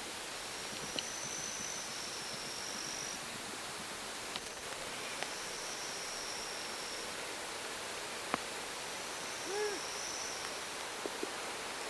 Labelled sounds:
Stygian Owl (Asio stygius)
- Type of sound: call